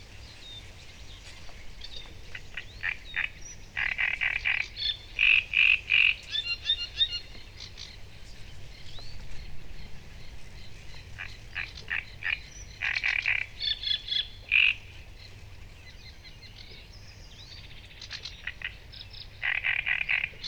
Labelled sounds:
Great Reed Warbler (Acrocephalus arundinaceus)
- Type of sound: song